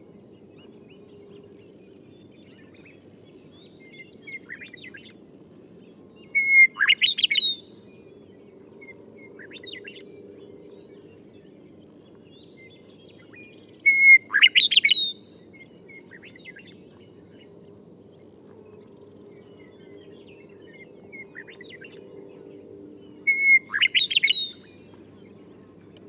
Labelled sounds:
Western Meadowlark (Sturnella neglecta)
- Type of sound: song